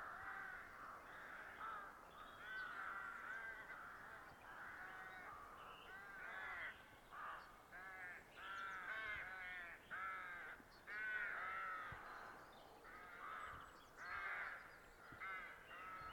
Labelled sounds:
Rook (Corvus frugilegus)
- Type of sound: call